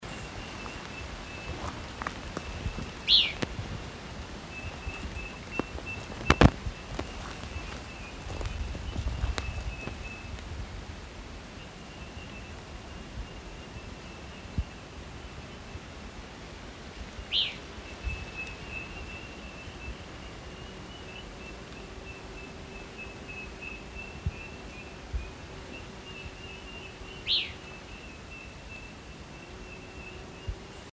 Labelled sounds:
Mountain Elaenia (Elaenia frantzii)
- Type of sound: call
- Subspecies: browni
- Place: Magdalena: San Lorenzo ridge, Sierra Nevada de Santa Marta, Colombia
- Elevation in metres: 2600
- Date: 2007-02-12 07:35